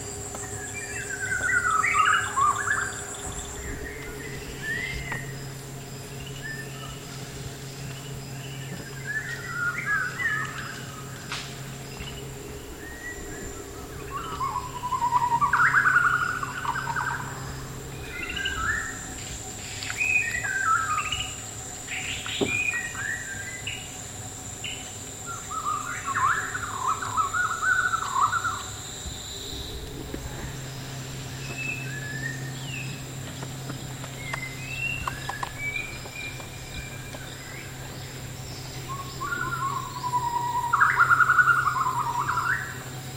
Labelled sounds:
White-crowned Shama (Copsychus stricklandii)
- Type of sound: song
- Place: Lower Kinabatangan River, Sabah, Borneo, Malaysia
- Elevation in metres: 10
- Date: 2013-08-21 16:30